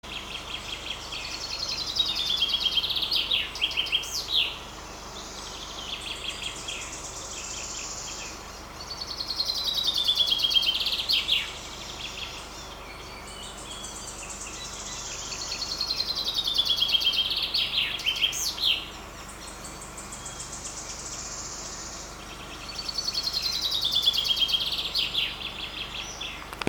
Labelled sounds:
Common Chaffinch (Fringilla coelebs)
- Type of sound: song
- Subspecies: coelebs
- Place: Cheboksary, gorod Cheboksary, Chuvashia, Russian Federation
- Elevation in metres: 150
- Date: 2014-05-24 09:00